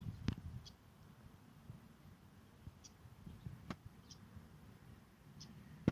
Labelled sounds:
Marmora's Warbler (Curruca sarda)
- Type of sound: call
- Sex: male
- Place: Foce del fiume Entella, Chiavari-Lavagna (GE), Italy
- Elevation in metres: 0
- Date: 2019-04-22 09:30
- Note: Irregular migrant in Liguria